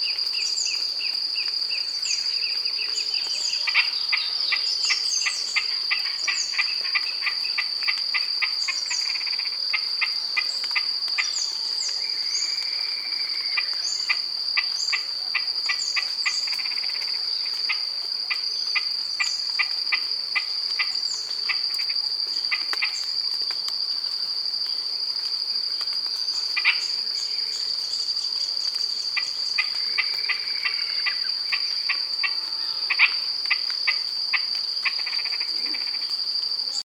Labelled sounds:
Henna-capped Foliage-gleaner (Clibanornis rectirostris)
- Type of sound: song